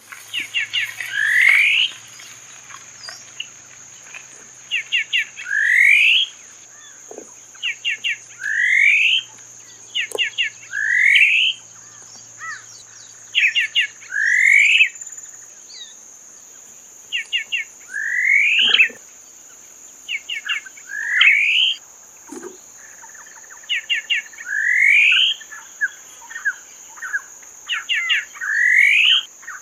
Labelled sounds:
Great Antshrike (Taraba major)
- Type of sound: song
- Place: Miranda, Mato Grosso do Sul, Brazil
- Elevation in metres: 130
- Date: 2019-03-04 8:38